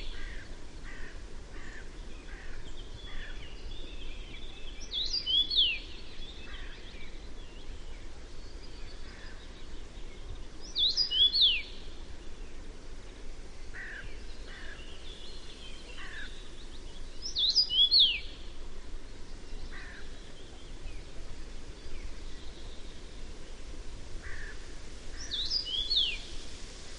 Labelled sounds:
Common Rosefinch (Carpodacus erythrinus)
- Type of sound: song